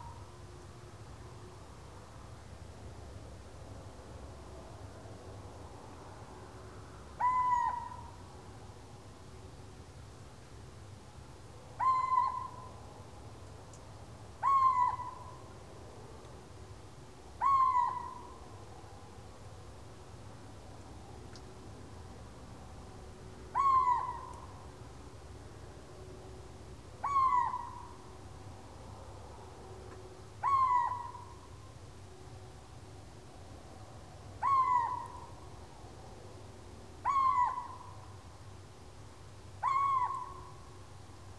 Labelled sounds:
Little Owl (Athene noctua)